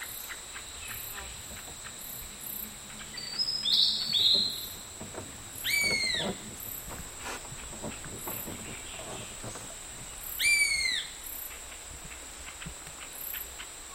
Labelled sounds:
Black-and-yellow Broadbill (Eurylaimus ochromalus)
- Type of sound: song